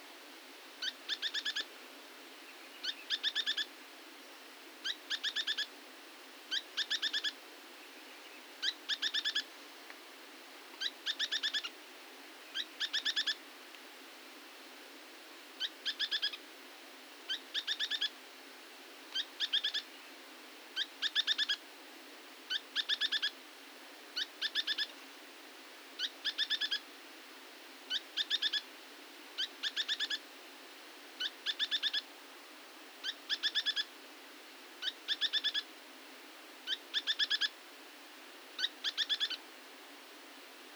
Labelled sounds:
Spix's Spinetail (Synallaxis spixi)
- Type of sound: song